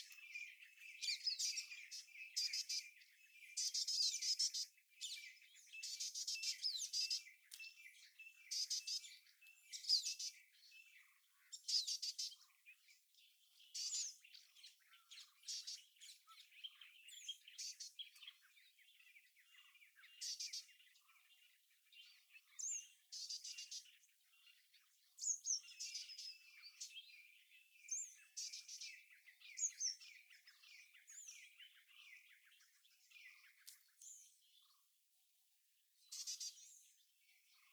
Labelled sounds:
Hume's Whitethroat (Curruca althaea)
- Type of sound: call